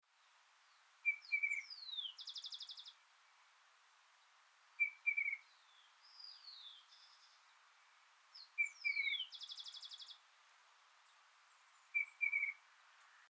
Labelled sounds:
Equatorial Antpitta (Grallaria saturata)
- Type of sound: song
- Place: Papallacta Pass, Napo, Ecuador
- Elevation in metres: 4100
- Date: 2021-10-21 12:30